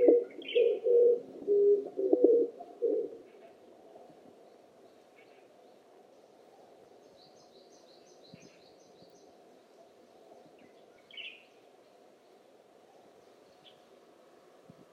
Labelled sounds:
Oriental Turtle Dove (Streptopelia orientalis)
- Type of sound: song